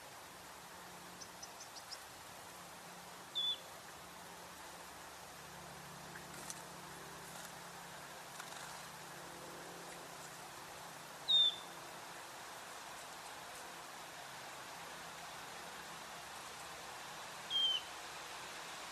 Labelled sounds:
Wood Warbler (Phylloscopus sibilatrix)
- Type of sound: call